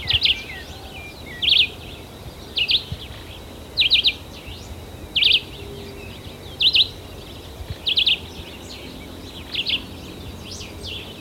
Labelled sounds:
Chivi Vireo (Vireo chivi)
- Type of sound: song